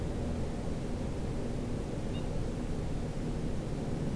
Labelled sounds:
Bobolink (Dolichonyx oryzivorus)
- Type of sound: flight call, nocturnal flight call
- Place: Dover, Kent County, Delaware, United States
- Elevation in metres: 10
- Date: 2016-05-14 02:30